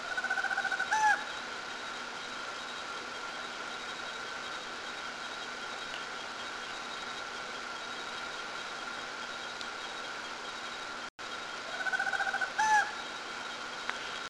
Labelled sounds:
Tropical Screech Owl (Megascops choliba)
- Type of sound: song